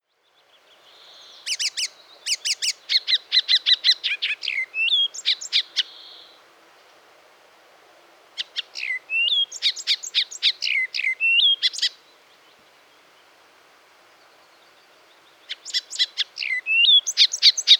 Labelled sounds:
Icterine Warbler (Hippolais icterina)
- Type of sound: song
- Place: Sandvika, Lierne, Trøndelag, Norway
- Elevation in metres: 480
- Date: 2021-05-30 10:05
- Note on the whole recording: Imitating a local Fieldfare (Turdus Pilaris) 0:31